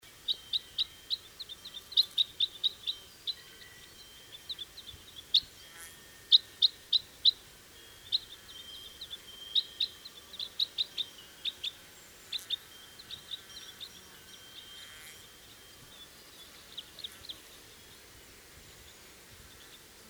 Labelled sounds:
Red Crossbill (Loxia curvirostra)
- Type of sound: call
- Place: La Masella, Catalunya, Spain
- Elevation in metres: 1700
- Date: 2023-07-13 12:30